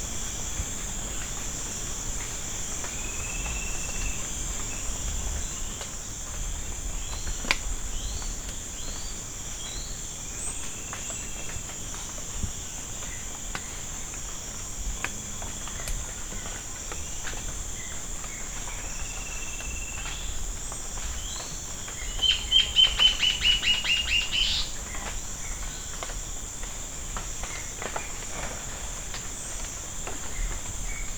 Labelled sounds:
Peruvian Warbling Antbird (Hypocnemis peruviana)
- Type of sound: song